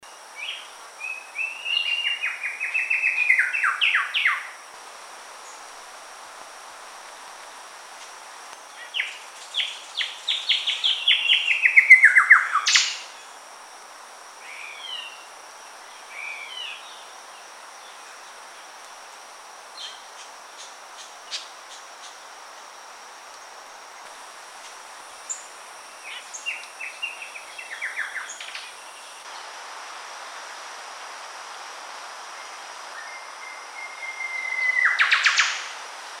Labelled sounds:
Oriole Whistler (Pachycephala orioloides)
- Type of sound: song
- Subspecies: centralis
- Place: Kolombangara, Hambere-Camp Prof route 450-600m, New Georgia Group, Western Province, Solomon Islands
- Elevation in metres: 500
- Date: 2015-09-05 12:13